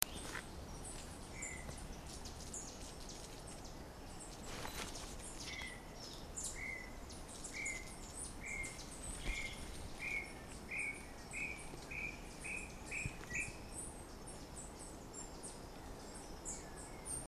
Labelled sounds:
Brown Tinamou (Crypturellus obsoletus)
- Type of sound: song
- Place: Urpuma, Sandillani, PNN Cotapata, La Paz, Bolivia
- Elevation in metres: 1950